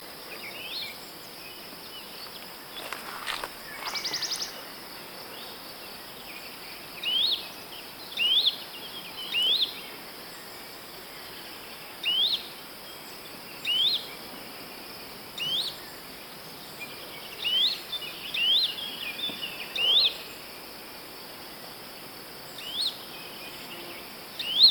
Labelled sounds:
Western Bonelli's Warbler (Phylloscopus bonelli)
- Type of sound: call, song
- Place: Sankt Martin, Gmünd District, Lower Austria, Austria
- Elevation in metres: 650
- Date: 2014-05-25 10:30